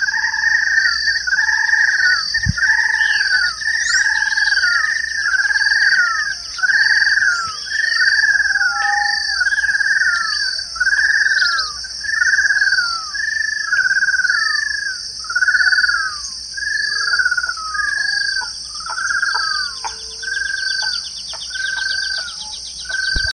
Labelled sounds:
Ash-throated Crake (Porzana albicollis)
- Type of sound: song